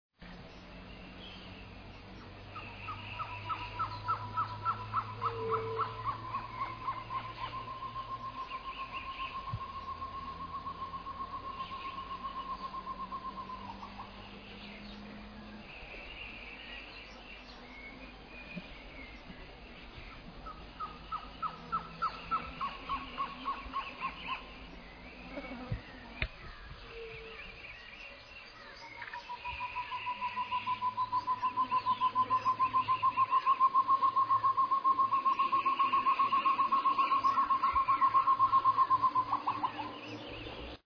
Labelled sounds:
Short-tailed Antthrush (Chamaeza campanisona)
- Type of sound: song
- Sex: female, male
- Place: San Pedro, Misiónes, Argentina
- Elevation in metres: 550
- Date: 1984-10-16 08:00
- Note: Two songs of an anttrush of unknown sex. Recoded in forest undergrowth near a paved road